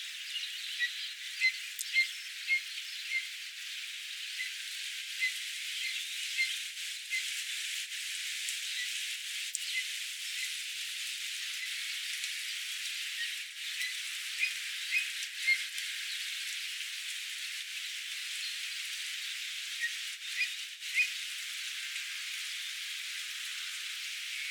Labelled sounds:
Red-tailed Hawk (Buteo jamaicensis)
- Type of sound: call
- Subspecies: harlani
- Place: Mesa, Maricopa County, Arizona, United States
- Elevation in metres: 400
- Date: 2015-11-08 12:00
- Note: Calls from hawk circling overhead. Habitat: open land near dairy operation. Recording amplified and filtered